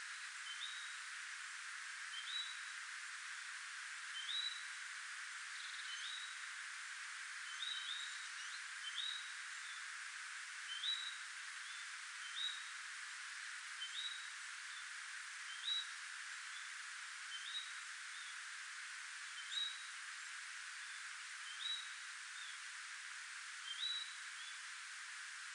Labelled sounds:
Eurasian Siskin (Spinus spinus)